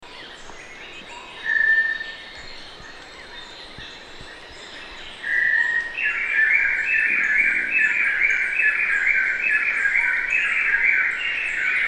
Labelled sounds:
Singing Quail (Dactylortyx thoracicus)
- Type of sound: song
- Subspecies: dolichonyx
- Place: track to peak nr Quetzal camp, El Triunfo, Mexico
- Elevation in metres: 2100
- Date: 2015-03-14 06:53
- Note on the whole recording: Two birds from different groups calling to each other -